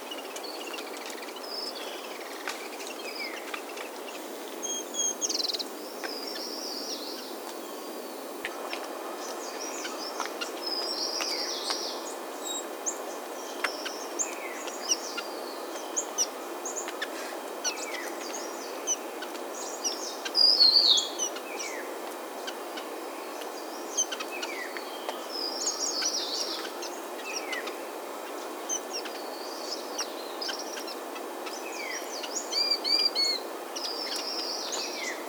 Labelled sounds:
Brown-throated Fulvetta (Fulvetta ludlowi)